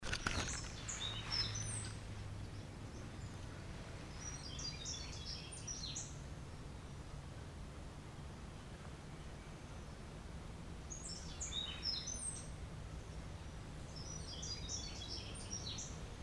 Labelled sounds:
Rufous-browed Wren (Troglodytes rufociliatus)
- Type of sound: song
- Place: Reserva Biol. Cerro Uyuca, Francisco Morazán, Honduras
- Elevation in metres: 1795
- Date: 2016-05-22 8:26